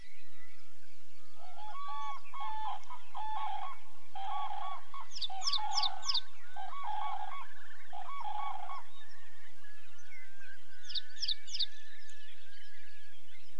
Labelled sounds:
Common Crane (Grus grus)
- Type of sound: duet
- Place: Lawki Swamp, Biebrza NP, Gm. Trzcianne, moniecki, podlaskie, Poland
- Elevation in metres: 100
- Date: 2020-06-16 6:20